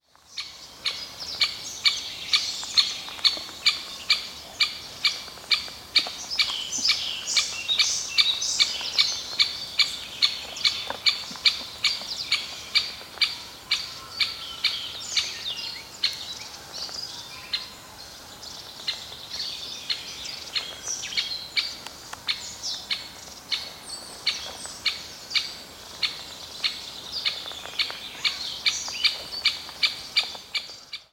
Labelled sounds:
Great Spotted Woodpecker (Dendrocopos major)
- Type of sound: call
- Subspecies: numidus
- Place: Djimla, Jijel Province, Algeria
- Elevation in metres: 1070
- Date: 2018-06-02 9:45